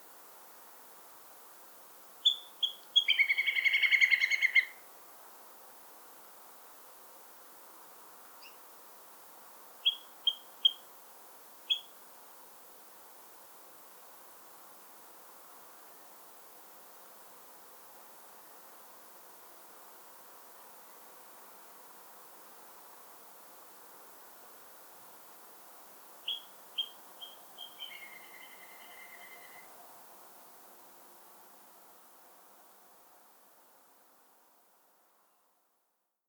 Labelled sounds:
Little Grebe (Tachybaptus ruficollis)